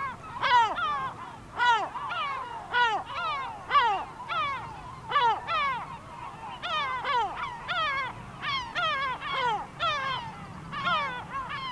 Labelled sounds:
Yellow-legged Gull (Larus michahellis)